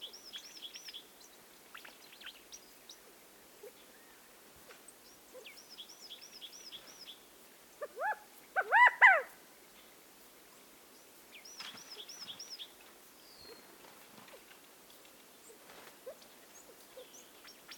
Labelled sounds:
California Quail (Callipepla californica)